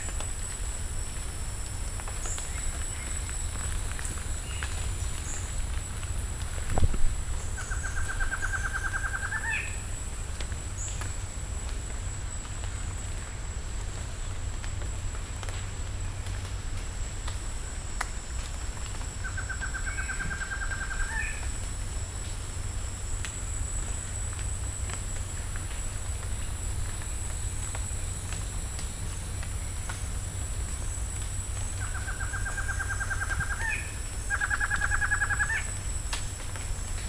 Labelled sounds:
Black-crowned Antshrike (Thamnophilus atrinucha)
- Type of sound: song